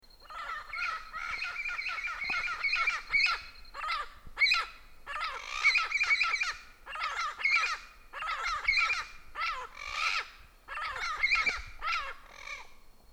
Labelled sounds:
Turquoise-fronted Amazon (Amazona aestiva)
- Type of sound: call
- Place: Faz. Verde Mar, Ribas do Rio Pardo, Mato Grosso do Sul, Brazil
- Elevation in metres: 380
- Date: 2012-09-15 05:30
- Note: FNJV 29486 - Casa da Floresta